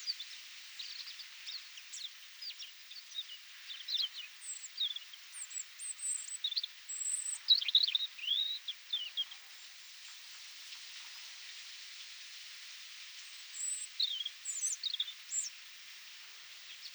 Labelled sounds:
European Robin (Erithacus rubecula)